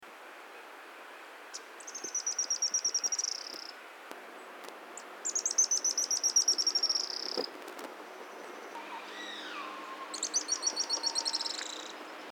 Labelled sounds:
Araucaria Tit-Spinetail (Leptasthenura setaria)
- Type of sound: song?
- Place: Campos do Jordao State Park, Sao Paulo state, Brazil
- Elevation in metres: 1600
- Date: 2010-08-24 07:08
- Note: cut breaks in between, microphone having difficulties!